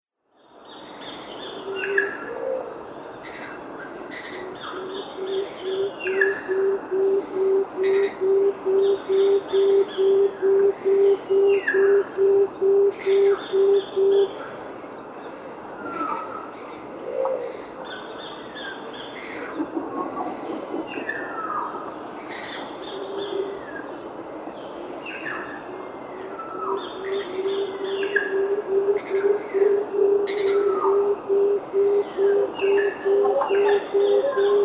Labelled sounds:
Stephan's Emerald Dove (Chalcophaps stephani)
- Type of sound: song
- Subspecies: mortoni
- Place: Kaitare'ei, Kunua District, Autonomous Region of Bougainville, Papua New Guinea
- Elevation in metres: 700
- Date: 2019-10-23 07:00